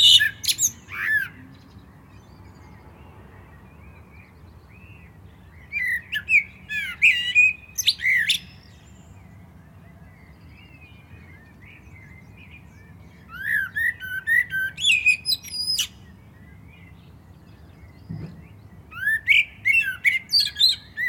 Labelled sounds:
Common Blackbird (Turdus merula)
- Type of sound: song